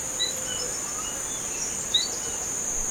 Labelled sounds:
Stripe-breasted Spinetail (Synallaxis cinnamomea)
- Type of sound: song
- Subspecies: cinnamomea
- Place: La Laguna el Tabacal, La Vega, Cundinamarca, Colombia
- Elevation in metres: 1300
- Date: 2019-01-04 13:50
- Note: Grabación hecha en la Laguna del Tabacal, La Vega - Cundinamarca